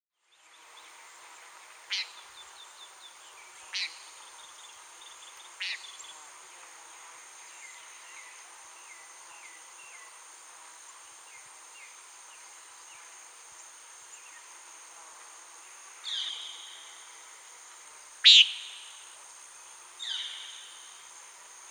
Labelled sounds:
Common Nighthawk (Chordeiles minor)
- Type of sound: flight call
- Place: Research Road, Everglades National Park, Florida, United States
- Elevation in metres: 0
- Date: 2014-07-04 19:53